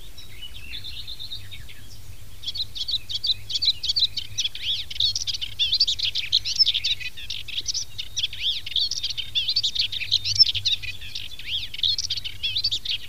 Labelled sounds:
Melodious Warbler (Hippolais polyglotta)
- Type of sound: song